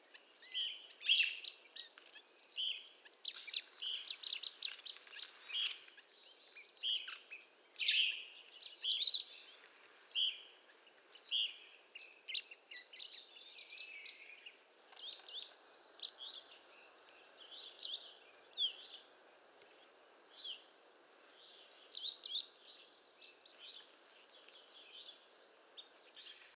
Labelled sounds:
Northern Tufted Flycatcher (Mitrephanes phaeocercus)
- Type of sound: call